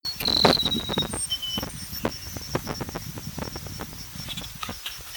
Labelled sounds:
Cassin's Sparrow (Peucaea cassinii)
- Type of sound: song
- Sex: male
- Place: Rt. 62, Sunflower Flat, Yavapai County, Arizona, United States
- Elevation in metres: 1100
- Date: 2017-08-07 09:00
- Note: Recorded with iPhone SE. Amplification, noise reduction, and high pass filter used in Audacity to reduce wind noise